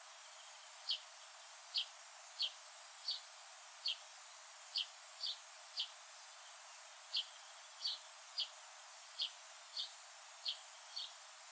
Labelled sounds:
Eurasian Tree Sparrow (Passer montanus)